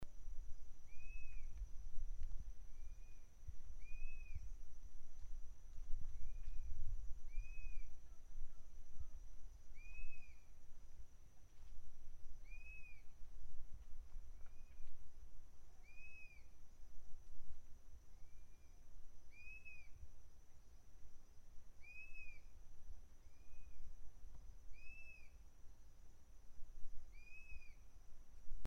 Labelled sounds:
Dusky-capped Flycatcher (Myiarchus tuberculifer)
- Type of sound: song
- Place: Turrialba, Turrialba, Cartago, Costa Rica
- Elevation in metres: 600
- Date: 2014-02-01 15:00